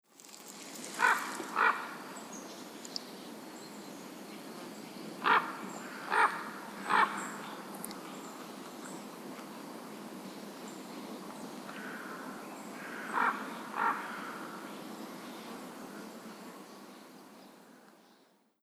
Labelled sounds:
Northern Raven (Corvus corax)
- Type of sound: flight call
- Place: Naturpark Stromberg-Heuchelberg, Baden-Württemberg, Germany
- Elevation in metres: 400
- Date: 2014-09-08
- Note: Two Ravens in low flight over mixed forest. Same birds as XC195277 and XC195285